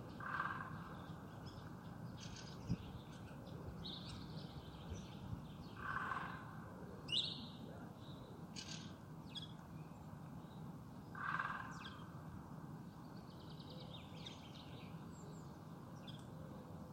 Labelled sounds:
Great Spotted Woodpecker (Dendrocopos major)
- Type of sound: drumming